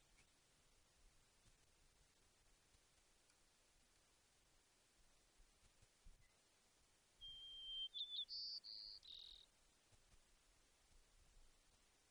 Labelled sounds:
White-crowned Sparrow (Zonotrichia leucophrys)
- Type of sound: song